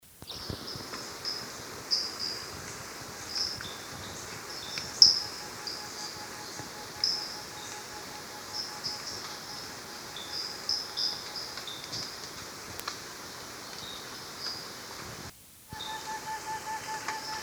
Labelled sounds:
Rufescent Screech Owl (Megascops ingens)
- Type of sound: call, song
- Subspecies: colombianus
- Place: Pichincha: Maquipucuna, Ecuador
- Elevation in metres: 1920
- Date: 1994-01-23 5:45